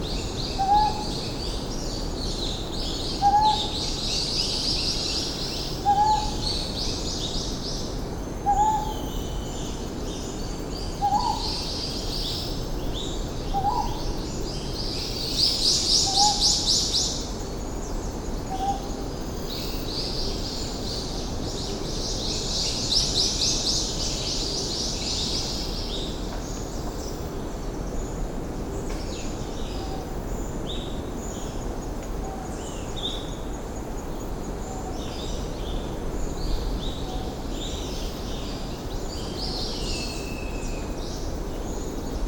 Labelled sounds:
Ryukyu Scops Owl (Otus elegans)
- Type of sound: song
- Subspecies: botelensis
- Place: Lanyu Township, Taitung County, Taiwan Province, Taiwan
- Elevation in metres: 60
- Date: 2014-05-09 11:28